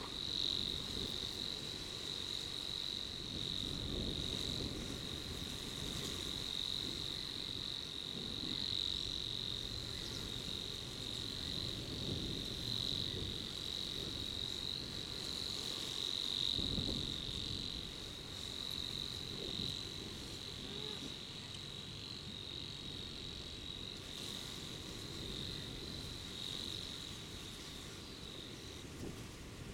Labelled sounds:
Savi's Warbler (Locustella luscinioides)
- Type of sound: song
- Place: Saint-Malo-de-Guersac, Loire-Atlantique, Pays de la Loire, France
- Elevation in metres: 0
- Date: 2021-05-10 20:30